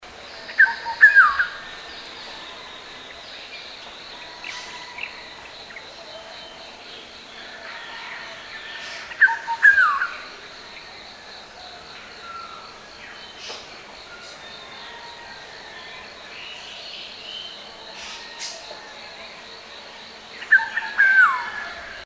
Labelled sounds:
Black-hooded Oriole (Oriolus xanthornus)
- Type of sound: song
- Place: Wildgrass Lodge, Golaghat, Assam, India
- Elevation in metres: 90
- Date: 2012-11-25 09:30